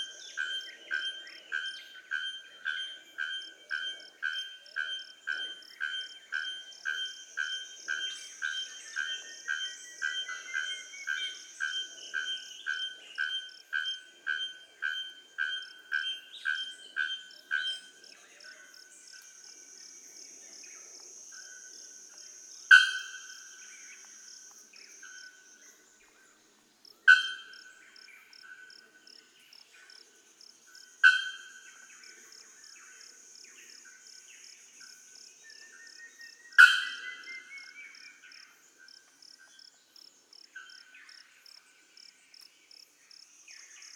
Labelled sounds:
Bare-throated Bellbird (Procnias nudicollis)
- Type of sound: canto